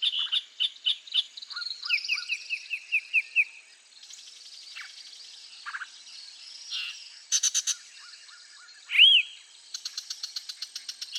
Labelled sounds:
Yellow-breasted Chat (Icteria virens)
- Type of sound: song